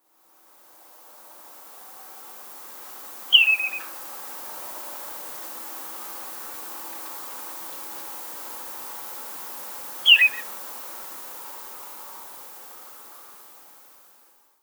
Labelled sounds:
Common Redshank (Tringa totanus)
- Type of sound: flight call
- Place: Ida Gerhard, Netherlands
- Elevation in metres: 10
- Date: 2020-09-16 00:39